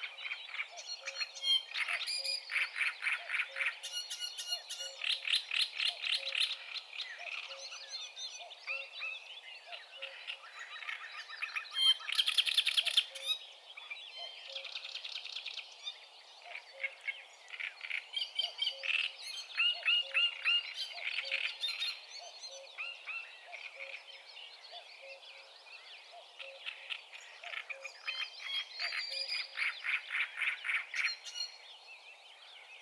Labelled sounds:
Great Reed Warbler (Acrocephalus arundinaceus)
- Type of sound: song